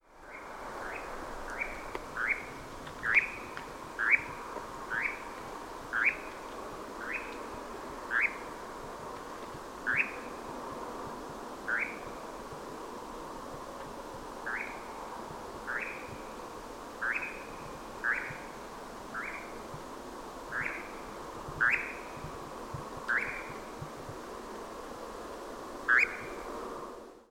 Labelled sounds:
European Nightjar (Caprimulgus europaeus)
- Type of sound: call
- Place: Kuvehult, Kinda Municipality, Östergötland County, Sweden
- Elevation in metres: 120
- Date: 2022-06-10 23:15